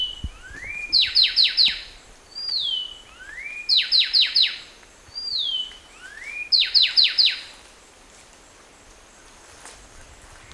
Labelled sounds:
Coraya Wren (Pheugopedius coraya)
- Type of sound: song
- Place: Iwokrama River Lodge, Guyana
- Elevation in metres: 70
- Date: 2016-01-22 17:00